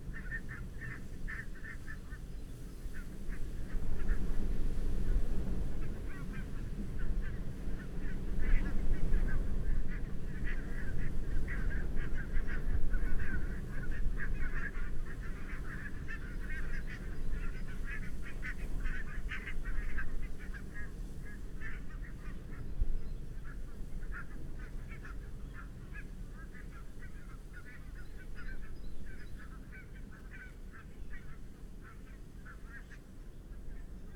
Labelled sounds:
Barnacle Goose (Branta leucopsis)